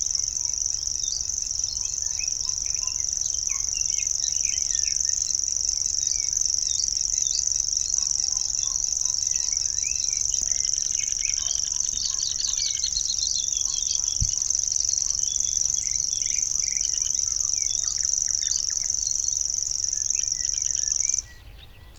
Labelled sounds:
Common Grasshopper Warbler (Locustella naevia)